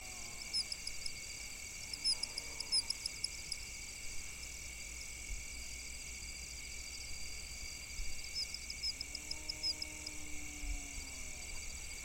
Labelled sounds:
Standard-winged Nightjar (Caprimulgus longipennis)
- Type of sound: song
- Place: Yamoussoukro, Lacs, Ivory Coast
- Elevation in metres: 260
- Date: 2015-01-29 19:00
- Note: Song recorded just after watching a couple in flight. ID checked by Ron Demey. In grazed grassland (cows in the background)